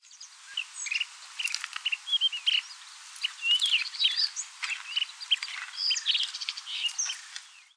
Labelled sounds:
Kentish Plover (Charadrius alexandrinus)
- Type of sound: call
- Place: Karaulbazar District, Bukhara Province, Uzbekistan
- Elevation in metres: 260
- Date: 2015-05-23 09:30